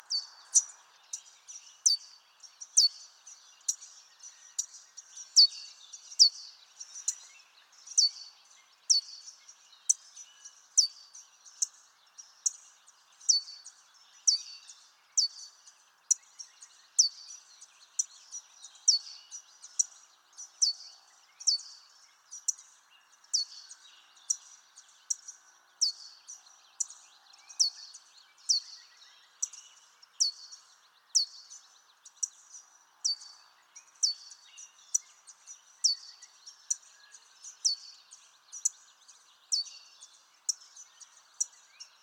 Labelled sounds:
Striped Sparrow (Oriturus superciliosus)
- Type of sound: dawn song
- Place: Toluca de Lerdo, Toluca, Estado de México, Mexico
- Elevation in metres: 2700
- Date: 2021-07-14 07:00